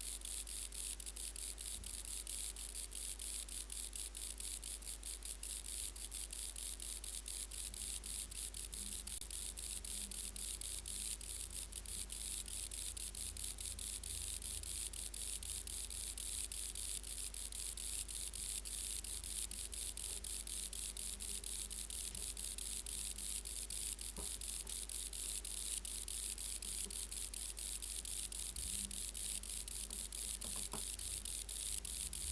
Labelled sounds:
Chorthippus karelini
- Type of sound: courtship song